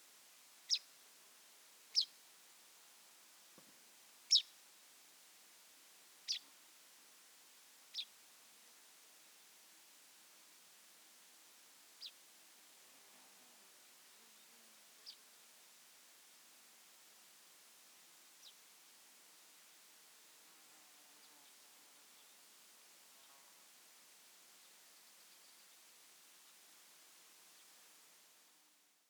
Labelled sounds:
Tawny Pipit (Anthus campestris)
- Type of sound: flight call